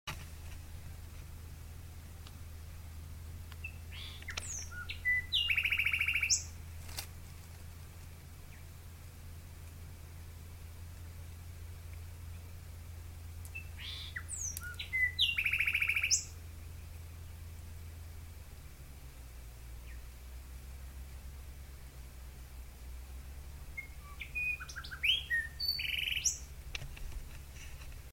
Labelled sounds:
Sinaloa Wren (Thryophilus sinaloa)
- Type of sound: song
- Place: Jalisco, Mexico
- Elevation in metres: 1700
- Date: 2012-07-15 10:30
- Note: Bosque tropical caducifolio. El ave estaba a 15 m aproximadamente del micrófono